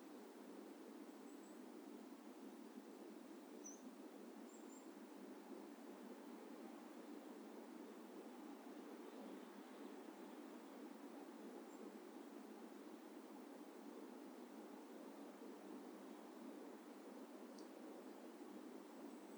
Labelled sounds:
Goldcrest (Regulus regulus)
- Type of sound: call